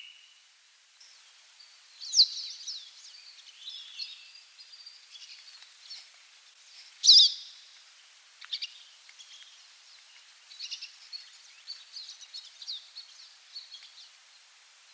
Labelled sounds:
Pine Siskin (Spinus pinus)